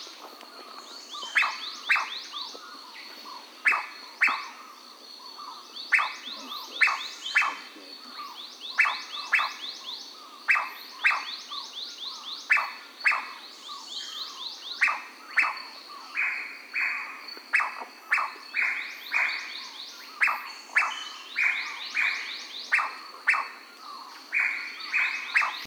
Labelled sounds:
Mees's Nightjar (Caprimulgus meesi)
- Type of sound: song